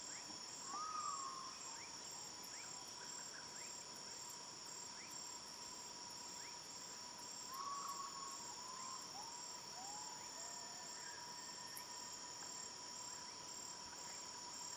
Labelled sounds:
Common Potoo (Nyctibius griseus)
- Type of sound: duet, song
- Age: adult
- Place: Fazenda São Miguel, Itajá, Goiás, Brazil
- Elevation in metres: 550
- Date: 2023-10-21 18:57
- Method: in the hand